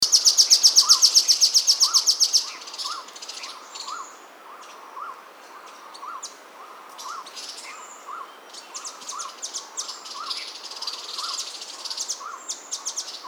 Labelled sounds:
Beautiful Nuthatch (Sitta formosa)
- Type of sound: call
- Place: Eaglenest below Bompu Camp, India
- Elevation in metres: 1100
- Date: 2013-04-28 07:12